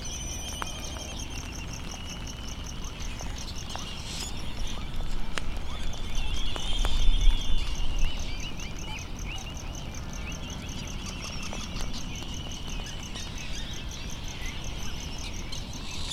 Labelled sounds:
Laysan Albatross (Phoebastria immutabilis)